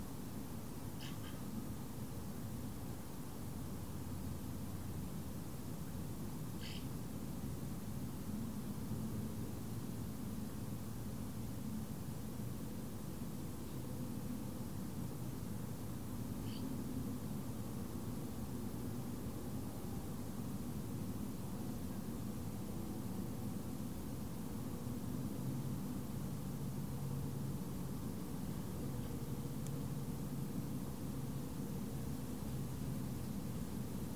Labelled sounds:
Common Starling (Sturnus vulgaris)
- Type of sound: alarm call, call
- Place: Amersfoort, Graaf Janlaan, Utrecht, Netherlands
- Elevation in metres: 10
- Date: 2018-11-17 23:00